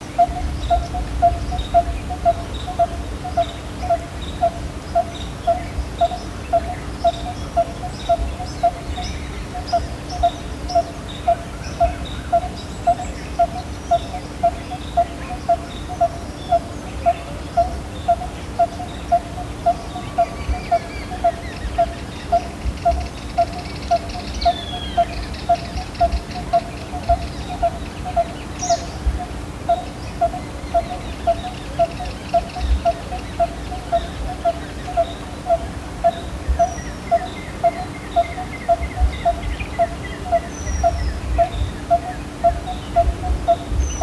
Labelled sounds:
Coppersmith Barbet (Psilopogon haemacephalus)
- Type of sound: call, song
- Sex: male
- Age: adult
- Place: Neemkheda, Jabalpur, Madhya Pradesh, India
- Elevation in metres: 420
- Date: 2020-02-08 09:30